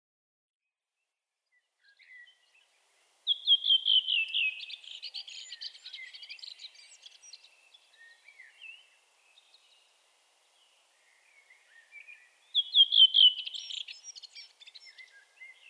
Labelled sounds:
Redwing (Turdus iliacus)
- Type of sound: song
- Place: Rotlia Stange, County of Hedmark, Norway
- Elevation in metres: 150
- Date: 2013-05-10 16:30